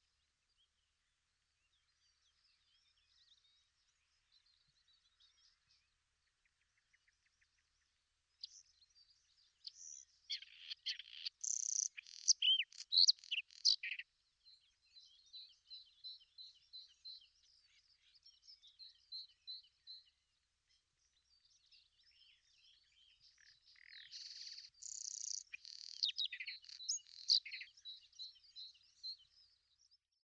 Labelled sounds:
Bluethroat (Luscinia svecica)
- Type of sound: song